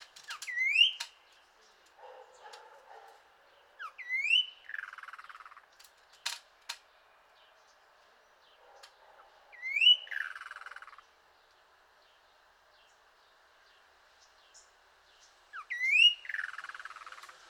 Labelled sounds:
Blue Mockingbird (Melanotis caerulescens)
- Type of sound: song
- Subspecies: caerulescens
- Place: Lomas de Bezares Miguel Hidalgo Mexico city, Mexico
- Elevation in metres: 2500
- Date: 2021-01-26 16:00